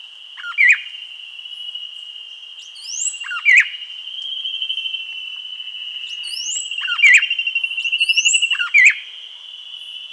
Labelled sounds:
Grey-breasted Wood Wren (Henicorhina leucophrys)
- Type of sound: song